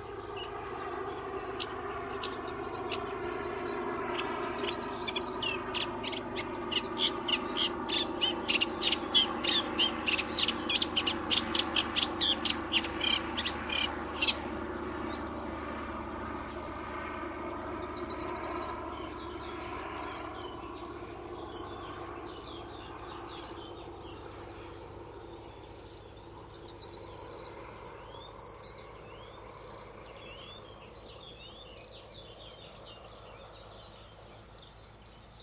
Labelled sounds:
Eurasian Reed Warbler (Acrocephalus scirpaceus)
- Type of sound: song